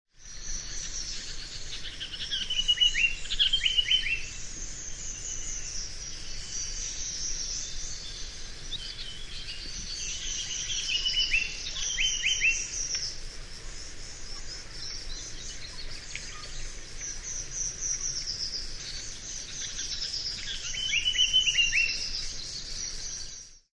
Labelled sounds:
Malagasy Paradise Flycatcher (Terpsiphone mutata)
- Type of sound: song
- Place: Ifaty spiny forest, Toliara, Madagascar
- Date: 2012-10-17 10:00